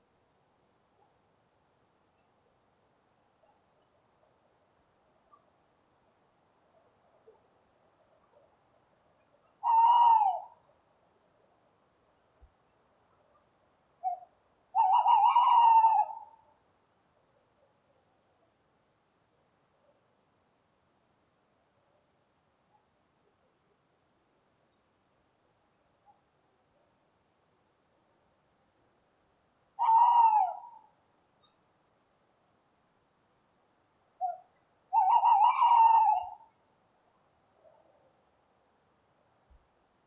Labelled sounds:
Tawny Owl (Strix aluco)